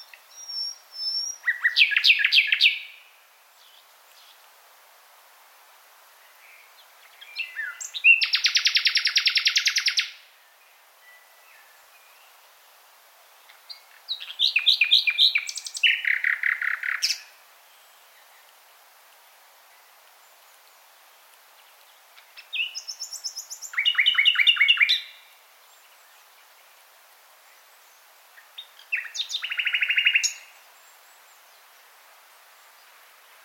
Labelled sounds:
Common Nightingale (Luscinia megarhynchos)
- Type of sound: song